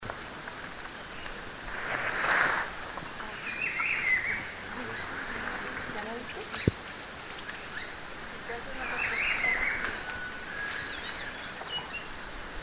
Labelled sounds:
Bluish Flowerpiercer (Diglossa caerulescens)
- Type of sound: song
- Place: Gachantivá, Boyacá, Colombia
- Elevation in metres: 2600
- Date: 2017-09-05 07:55